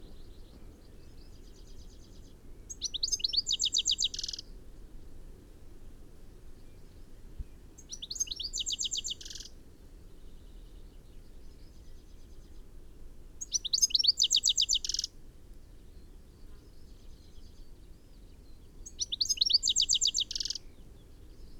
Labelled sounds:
European Goldfinch (Carduelis carduelis)
- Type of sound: call
- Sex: male
- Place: Ryedale District (near Helperthorpe), North Yorkshire, England, United Kingdom
- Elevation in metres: 80
- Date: 2013-06-19 16:35
- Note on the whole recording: Goldfinch call... not filtered ... parabolic